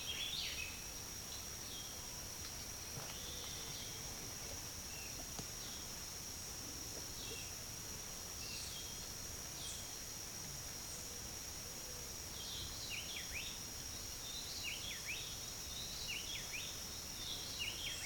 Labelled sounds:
White-breasted Wood Wren (Henicorhina leucosticta)
- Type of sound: song
- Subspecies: leucosticta
- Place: Vereda Los Bohíos, Hacienda Tintiná, Cuenca río Tapias, Guadual y borde de cañada, Colombia
- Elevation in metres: 830
- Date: 2002-03-02